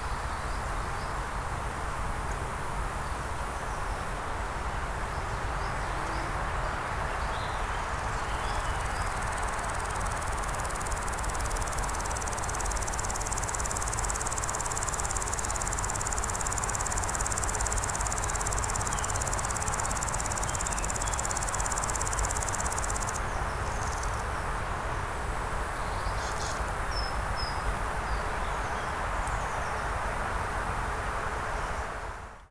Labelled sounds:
Common Green Grasshopper (Omocestus viridulus)
- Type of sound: calling song